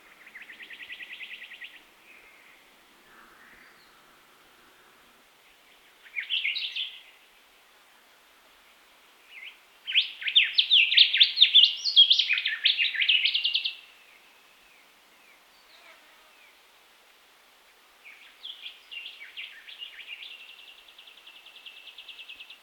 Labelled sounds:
Rufous Whistler (Pachycephala rufiventris)
- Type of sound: song